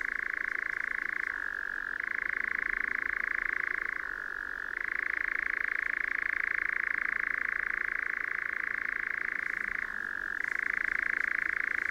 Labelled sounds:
European Nightjar (Caprimulgus europaeus)
- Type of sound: song